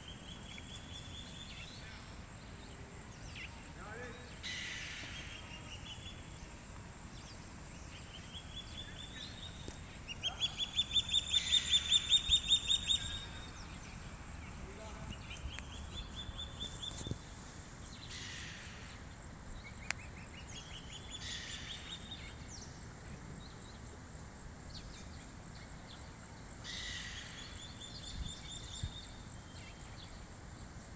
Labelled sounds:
Gabar Goshawk (Micronisus gabar)
- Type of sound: call